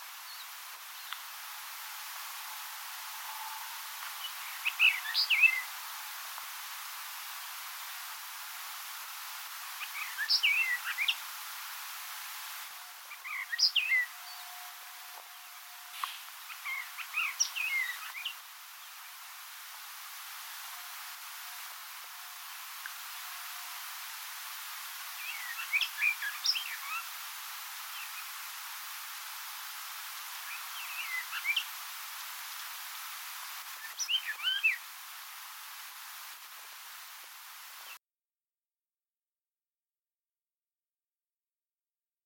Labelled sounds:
Arabian Warbler (Curruca leucomelaena)
- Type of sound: song